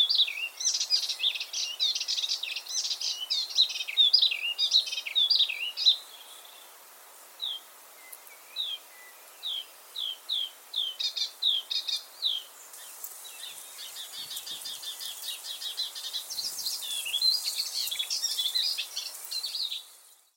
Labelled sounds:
Melodious Warbler (Hippolais polyglotta)
- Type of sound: song